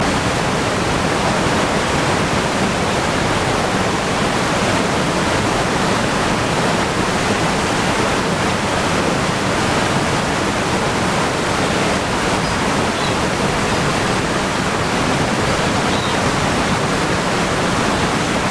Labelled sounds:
Torrent Duck (Merganetta armata)
- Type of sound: alarm calling
- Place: antpittas reserve - Angel Paz Reserve, Ecuador
- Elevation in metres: 1200
- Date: 2010-08-07
- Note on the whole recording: A male duck calling a chick / sounds like a feeding call or alarm. Also Sorry but I am not really shure about the altitude in the area, I'd wrote 1200 just to up-loaded!!!!